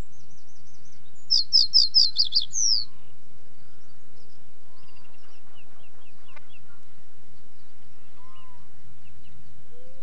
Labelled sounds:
Common Reed Bunting (Emberiza schoeniclus)
- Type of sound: song